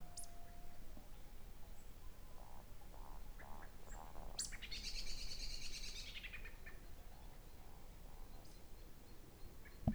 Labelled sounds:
Eurasian Woodcock (Scolopax rusticola)
- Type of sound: song
- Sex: male
- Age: adult
- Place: Mata do Estado, Portugal
- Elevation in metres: 300
- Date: 2024-01-25 18:43